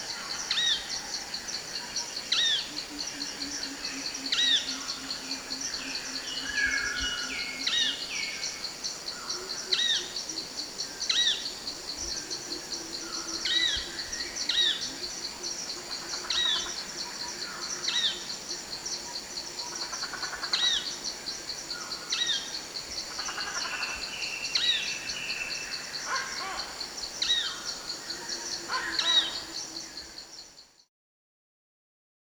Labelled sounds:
Heart-spotted Woodpecker (Hemicircus canente)
- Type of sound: song